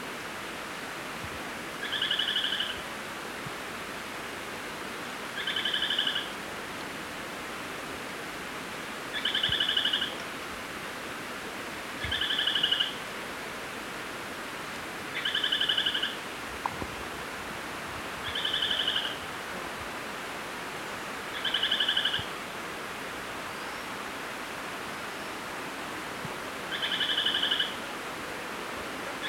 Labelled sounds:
Spillmann's Tapaculo (Scytalopus spillmanni)
- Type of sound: scold